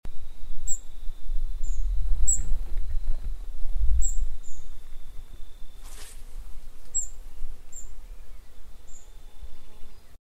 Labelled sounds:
Dusky Crimsonwing (Cryptospiza jacksoni)
- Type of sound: call
- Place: Bufumbira, Kisoro, Western Region, Uganda
- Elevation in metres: 2500
- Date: 2014-11-17 16:00